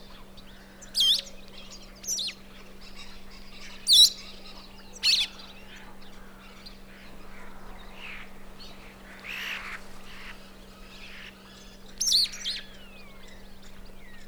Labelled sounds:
Rock Sparrow (Petronia petronia)
- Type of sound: call